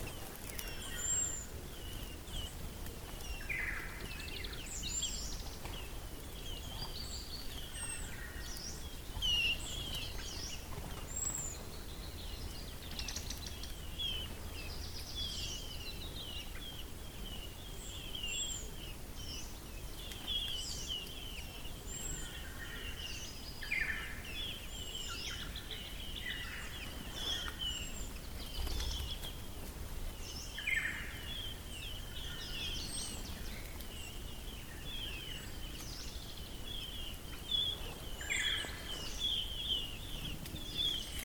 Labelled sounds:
Heuglin's White-eye (Zosterops poliogastrus)
- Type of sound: call